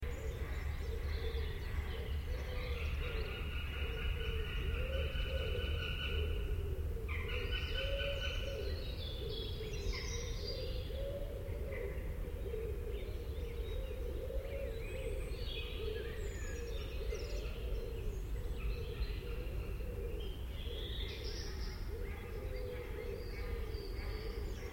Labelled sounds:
Northern Goshawk (Accipiter gentilis)
- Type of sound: call
- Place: Ternand, Rhône, Auvergne-Rhône-Alpes, France
- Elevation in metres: 600
- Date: 2019-02-26 07:00